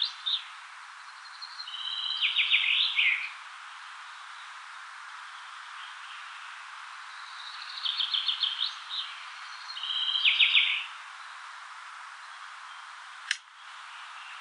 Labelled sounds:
Common Chaffinch (Fringilla coelebs)
- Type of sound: song